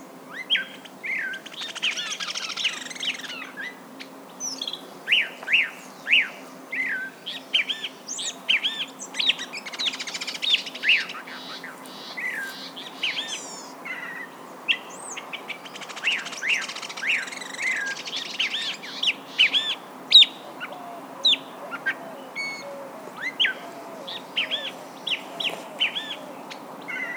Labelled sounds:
Ocellated Thrasher (Toxostoma ocellatum)
- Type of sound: song